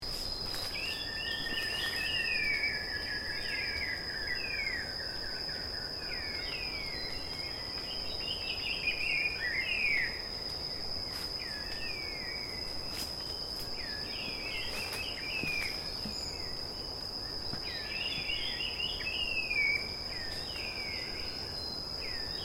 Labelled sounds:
Honeyguide Greenbul (Baeopogon indicator)
- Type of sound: song
- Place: Mbam et Djerem National Park, WCS research station for Chimpanzee studies, main camp, Cameroon
- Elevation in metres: 750
- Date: 2019-03-04 07:00